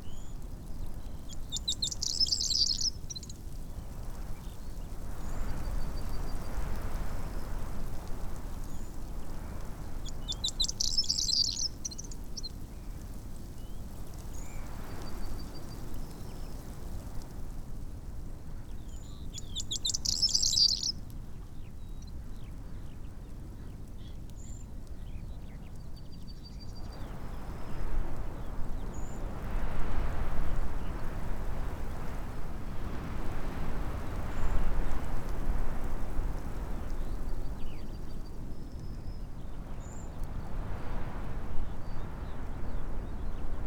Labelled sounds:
Corn Bunting (Emberiza calandra)